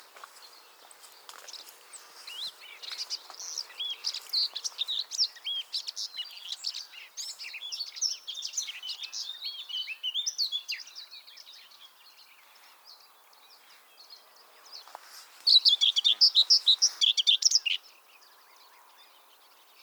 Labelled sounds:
Common Whitethroat (Curruca communis)
- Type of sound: imitation, song, mimicry/imitation
- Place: Oude Rijnstrangen, Aerdt, Netherlands
- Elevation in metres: 10
- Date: 2020-05-07 07:50